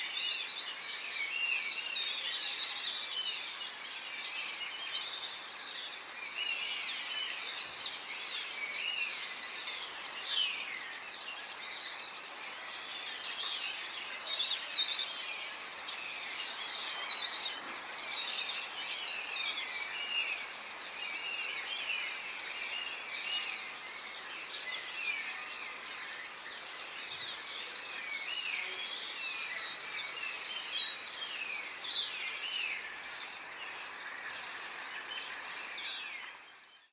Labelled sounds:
Spotless Starling (Sturnus unicolor)
- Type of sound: song